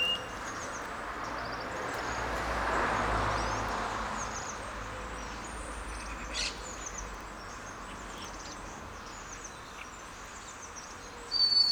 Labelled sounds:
White-throated Sparrow (Zonotrichia albicollis)
- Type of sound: song